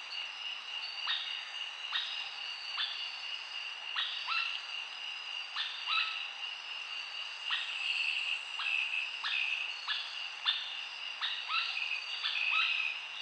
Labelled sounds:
Pernambuco Foliage-gleaner (Automolus lammi)
- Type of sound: call